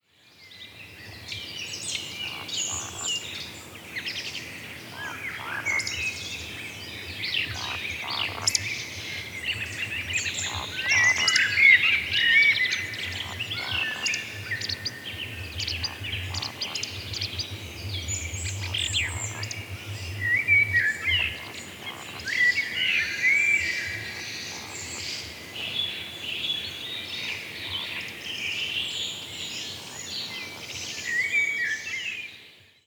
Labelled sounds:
Eurasian Woodcock (Scolopax rusticola)
- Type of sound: song
- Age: adult
- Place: Naturpark Stromberg-Heuchelberg, Baden-Württemberg, Germany
- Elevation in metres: 300
- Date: 2020-05-21 21:25
- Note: Flies from east to west in an arc around me. High-pass filter 75 Hz 48 dB, Volume +10 dB